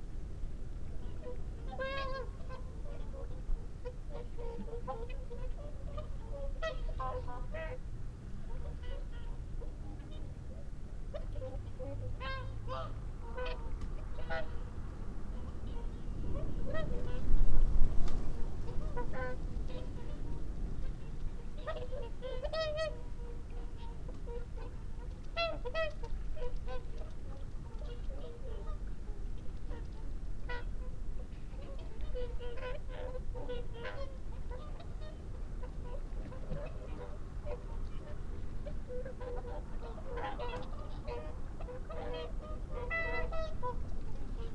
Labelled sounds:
Whooper Swan (Cygnus cygnus)